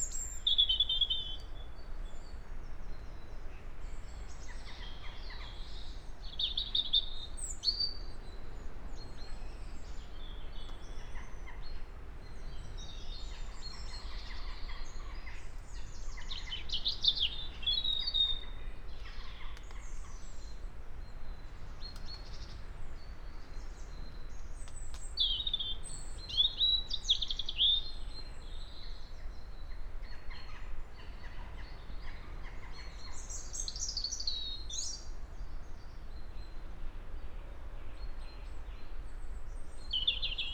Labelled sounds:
European Robin (Erithacus rubecula)
- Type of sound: song